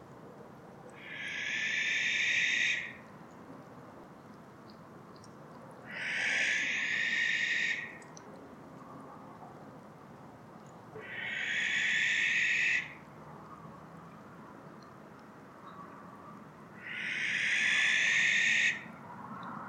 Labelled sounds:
Western Barn Owl (Tyto alba)
- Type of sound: nocturnal flight call